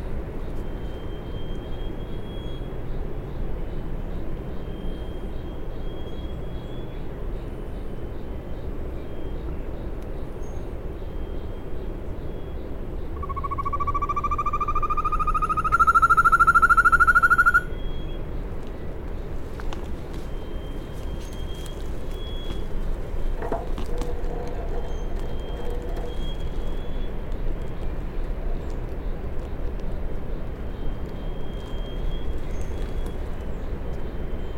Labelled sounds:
Rufous-tailed Antthrush (Chamaeza ruficauda)